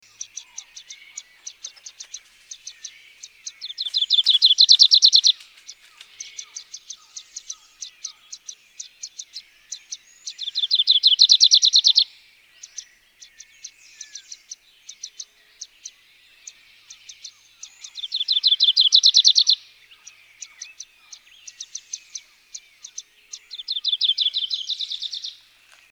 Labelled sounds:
Grace's Warbler (Setophaga graciae)
- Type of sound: call, song
- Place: Cerro La Bufa, San Sebastián del Oeste, Jalisco, Mexico
- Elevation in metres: 2500
- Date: 2015-05-26 07:00
- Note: natural vocalization; song (in a dawn song pattern with calls interspersed) from a male in a neighboring territory to XC265569